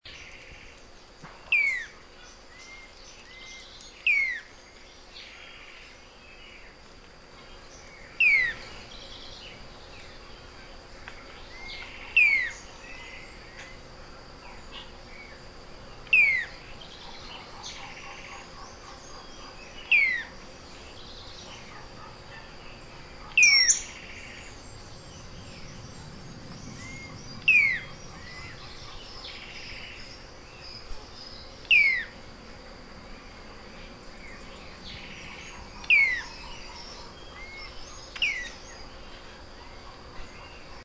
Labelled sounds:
Large Elaenia (Elaenia spectabilis)
- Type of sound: call
- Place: Serra de Baturité, Ceará, Brazil
- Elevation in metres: 800
- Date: 2006-10-29 07:20